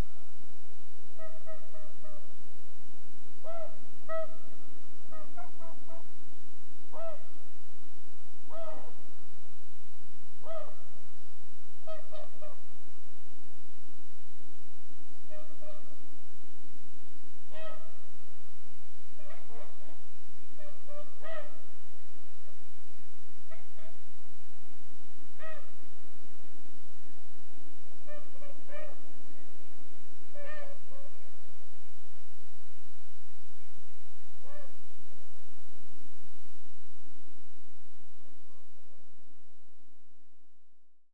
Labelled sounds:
Whooper Swan (Cygnus cygnus)
- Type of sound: flight call